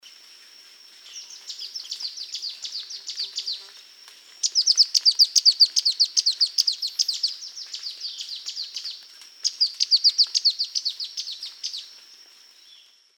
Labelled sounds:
Orange-bellied Antwren (Terenura sicki)
- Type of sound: call
- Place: Jaqueira Private Reserve, State of Pernambuco, Brazil
- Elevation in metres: 700
- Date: 2004-03-22 06:47